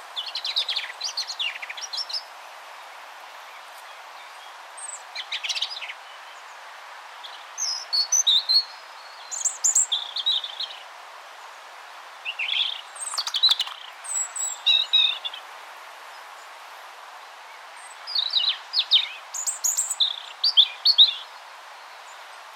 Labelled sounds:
European Robin (Erithacus rubecula)
- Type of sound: subsong